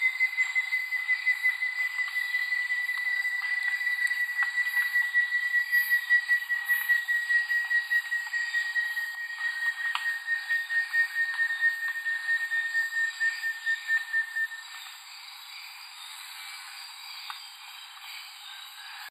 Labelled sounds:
Southern Nightingale-Wren (Microcerculus marginatus)
- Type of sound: song